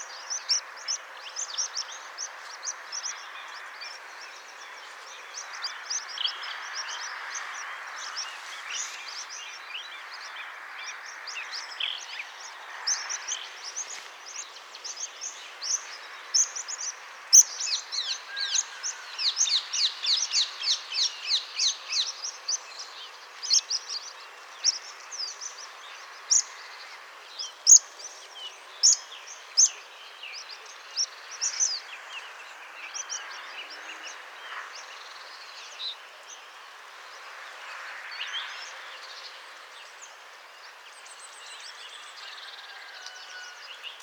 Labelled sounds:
Water Pipit (Anthus spinoletta)
- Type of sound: flight call